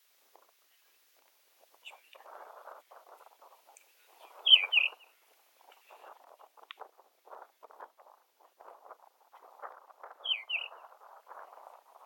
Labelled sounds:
Blackstart (Oenanthe melanura)
- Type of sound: call